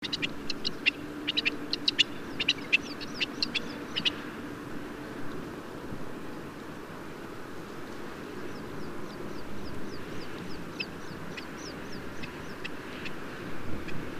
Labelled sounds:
Rock Partridge (Alectoris graeca)
- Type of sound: calls / song
- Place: Maloja GR, Switzerland
- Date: 2007-05-31